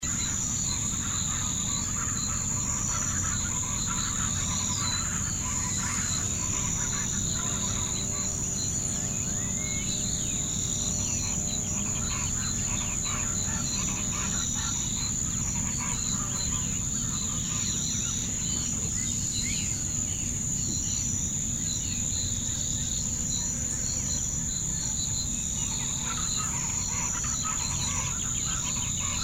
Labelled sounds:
Speckled Chachalaca (Ortalis guttata)
- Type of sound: song
- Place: Trinidad, Casanare, Colombia
- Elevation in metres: 300
- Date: 2011-06-12 08:00